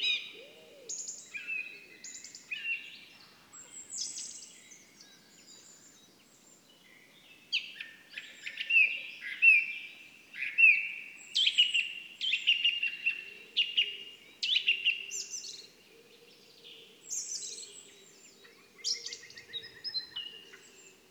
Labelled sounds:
Song Thrush (Turdus philomelos)
- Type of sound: song